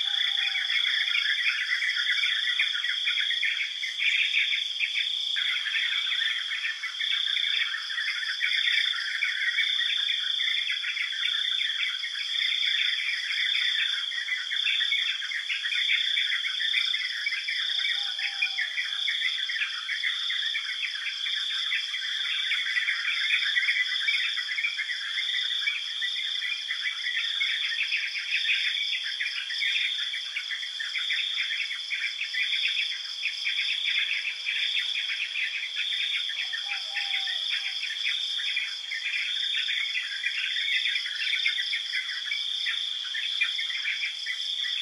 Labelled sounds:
Yellow-vented Bulbul (Pycnonotus goiavier)